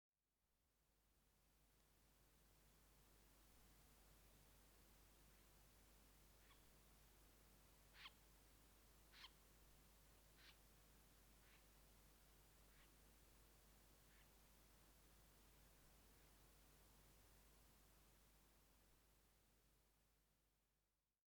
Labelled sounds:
Common Snipe (Gallinago gallinago)
- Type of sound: nocturnal flight call
- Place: Rùm, Highland Council, Scotland, United Kingdom
- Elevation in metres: 10
- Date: 2022-09-17 02:37